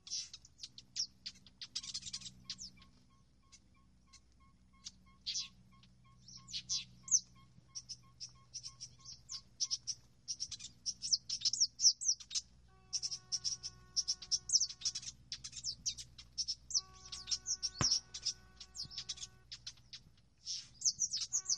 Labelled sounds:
Black-headed Weaver (Ploceus melanocephalus)